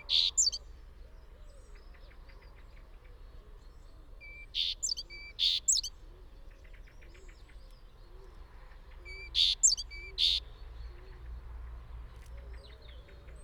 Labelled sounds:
Great Tit (Parus major)
- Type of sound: call